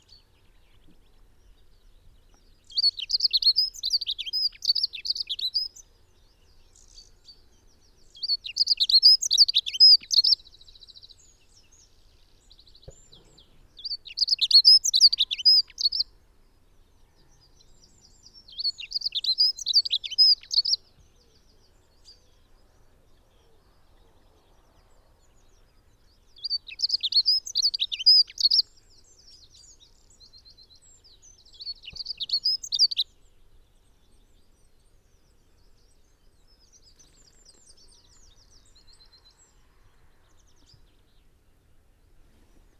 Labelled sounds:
Dunnock (Prunella modularis)
- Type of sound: song
- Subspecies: occidentalis
- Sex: male
- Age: adult
- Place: Ryedale District, (near West Lutton), North Yorkshire, England, United Kingdom
- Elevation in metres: 100
- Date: 2022-03-27 08:09